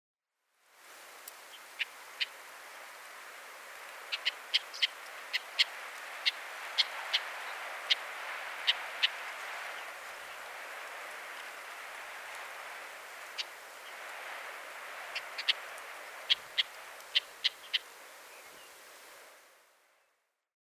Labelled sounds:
Red-tailed Shrike (Lanius phoenicuroides)
- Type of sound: call
- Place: Qalshengel, Taukum Desert, Kazakhstan
- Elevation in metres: 400
- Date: 2013-07-19 15:00